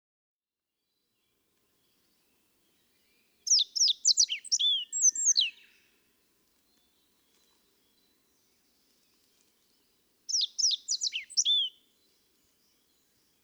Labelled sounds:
Yellow Bunting (Emberiza sulphurata)
- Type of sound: song
- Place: Karuizawa forest, Nagano Prefecture, Japan
- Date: 2015-05-18 7:00